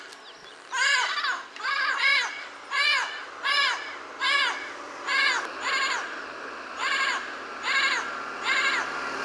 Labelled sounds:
Yellow-headed Amazon (Amazona oratrix)
- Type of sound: song
- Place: Guadalupe Hidalgo, San Lorenzo Cacaotepec, Oaxaca, Mexico
- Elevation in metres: 1600
- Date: 2023-05-29 08:15
- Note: a couple